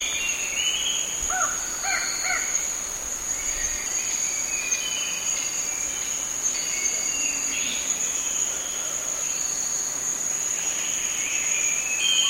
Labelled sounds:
Spot-tailed Sparrowhawk (Accipiter trinotatus)
- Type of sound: call
- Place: Tangkoko Nature Reserve, Sulawesi, Indonesia
- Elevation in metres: 10
- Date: 2013-09-19 07:00